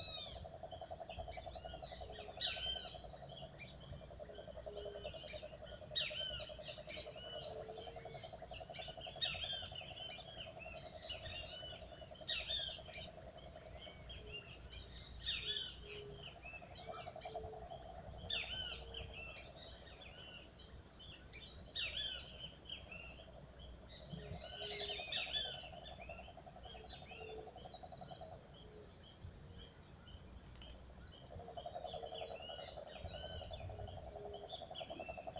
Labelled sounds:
Great Kiskadee (Pitangus sulphuratus)
- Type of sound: song